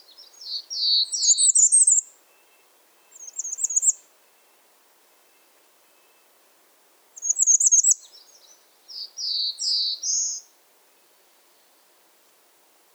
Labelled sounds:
Bay-breasted Warbler (Setophaga castanea)
- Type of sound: song